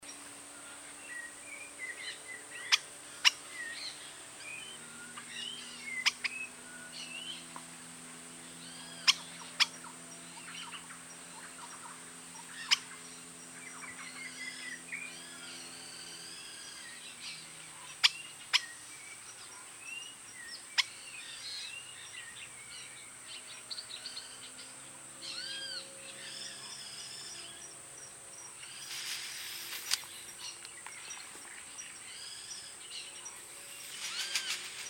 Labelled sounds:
Giant Cowbird (Molothrus oryzivorus)
- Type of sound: call, song
- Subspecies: oryzivorus
- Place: Aquidauana. Fazenda Aguapé, Brazil
- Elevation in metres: 128
- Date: 2004-07-16 10:33
- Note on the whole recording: Vocalizations by a bird in an isolated tree in pasture near gallery forest